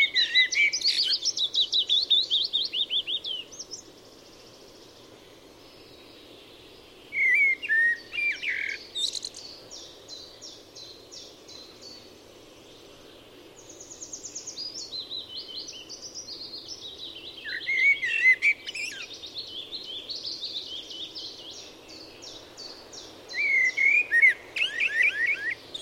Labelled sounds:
Common Blackbird (Turdus merula)
- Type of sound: song